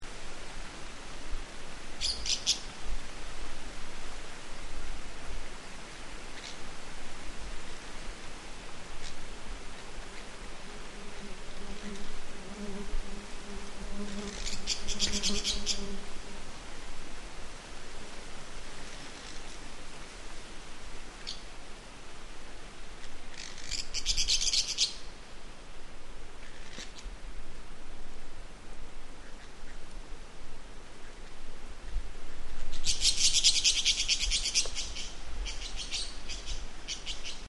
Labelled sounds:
Golden-winged Parakeet (Brotogeris chrysoptera)
- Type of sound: call
- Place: Cristalino Jungle Lodge, MT, Brazil
- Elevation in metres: 260
- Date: 2011-09-24 09:56
- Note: Chattering between a pair. Along the Caja trail close to the river. Birds perched atop a snag. Same birds (and location) as XC129986